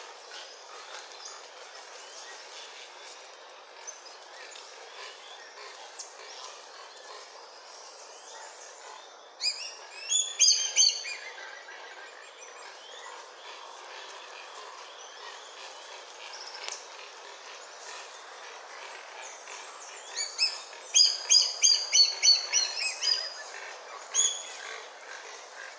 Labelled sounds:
Common Black Hawk (Buteogallus anthracinus)
- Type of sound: song